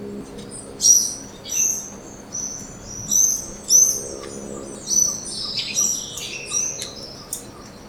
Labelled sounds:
Social Flycatcher (Myiozetetes similis)
- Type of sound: call
- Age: adult
- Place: São Sebastião, Praia da Juréia São Paulo-SP Brasil, Brazil
- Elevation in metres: 10
- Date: 2022-09-26 7:37
- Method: in the hand